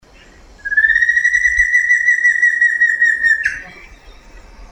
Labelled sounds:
Giant Antshrike (Batara cinerea)
- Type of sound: song
- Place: Intervales State Park, São Paulo, Brazil
- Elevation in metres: 850
- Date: 2011-02-11 09:15